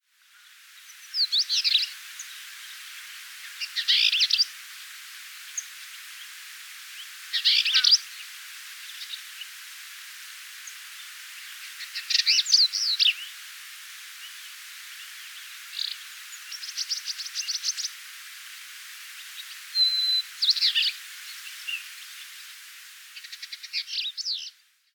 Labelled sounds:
Purple Indigobird (Vidua purpurascens)
- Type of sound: call
- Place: Moqhaka Local Municipality, Northern Free State, Free State, South Africa
- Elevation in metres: 1300
- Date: 2020-03-13 15:00